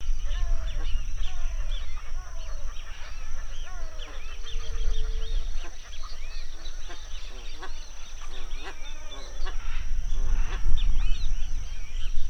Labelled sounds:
Orinoco Goose (Neochen jubata)
- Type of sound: alarm call
- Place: Barba Azul Nature Reserve, Beni, Bolivia
- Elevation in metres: 160
- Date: 2015-07-20 07:49
- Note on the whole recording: Two pairs perched in tree near Biological Station